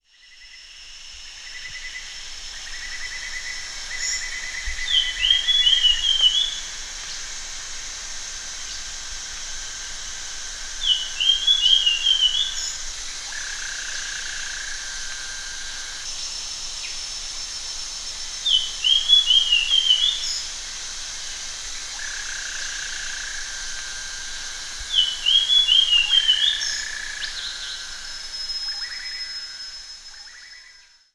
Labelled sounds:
Pale Blue Flycatcher (Cyornis unicolor)
- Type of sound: song
- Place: Danum Valley, Sabah, Borneo, Malaysia
- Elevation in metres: 300